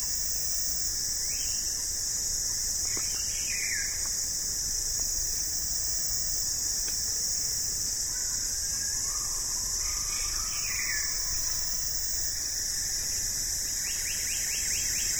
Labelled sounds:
Sula Megapode (Megapodius bernsteinii)
- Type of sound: song